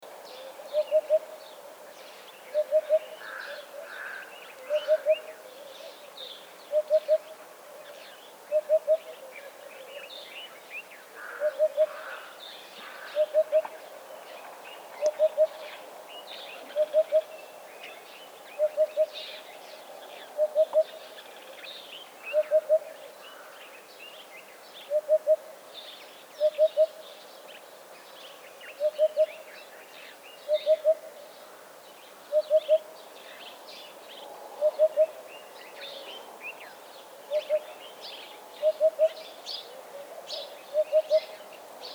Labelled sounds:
African Hoopoe (Upupa africana)
- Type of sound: song
- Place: Red Sounds Country Lodge, Gamagara Local Municipality, Kalahari District Council, Northern Cape, South Africa
- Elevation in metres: 1400
- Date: 2019-10-27 05:49